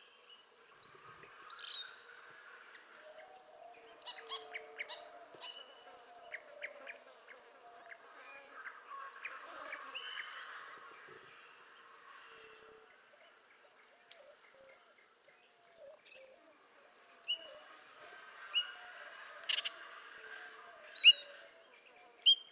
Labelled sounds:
Northern Beardless Tyrannulet (Camptostoma imberbe)